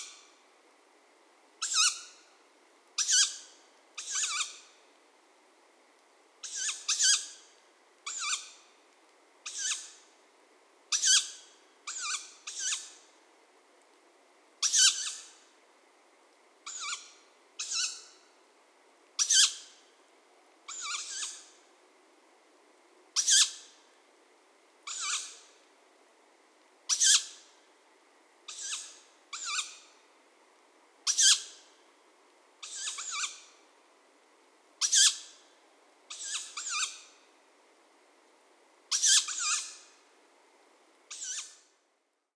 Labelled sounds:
Tawny Owl (Strix aluco)
- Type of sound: begging call